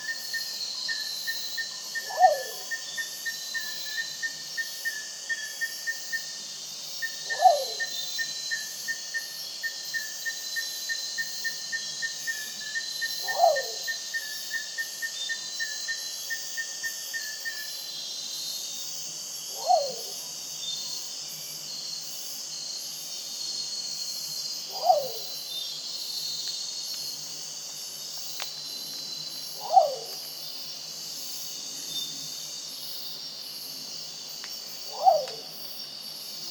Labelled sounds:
Long-tailed Potoo (Nyctibius aethereus)
- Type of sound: song